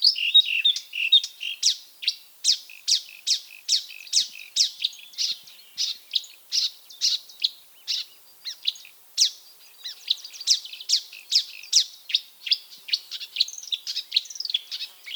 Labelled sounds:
Marsh Warbler (Acrocephalus palustris)